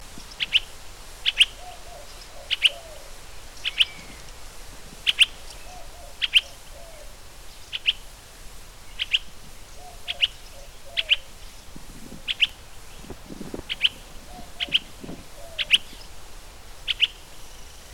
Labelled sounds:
Grey Silky-flycatcher (Ptiliogonys cinereus)
- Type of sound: call
- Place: Teotitlan, Oaxaca 1500 -, Mexico
- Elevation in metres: 1600
- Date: 2001-03-20 07:30